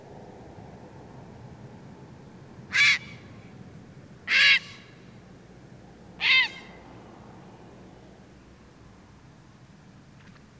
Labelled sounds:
Grey Heron (Ardea cinerea)
- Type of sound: nocturnal flight call
- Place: Barleycove, County Cork, Ireland
- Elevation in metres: 0
- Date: 2022-07-26 02:00